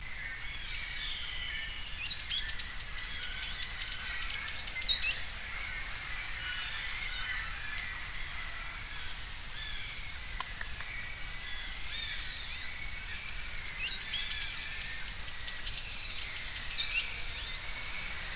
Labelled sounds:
Palm Tanager (Thraupis palmarum)
- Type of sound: song
- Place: Balneario Subucual, Sucre, Venezuela
- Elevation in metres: 0
- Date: 2003-07-30 16:30
- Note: ID certainty 100%. (Archiv. tape 174 side A track 29 seq. A)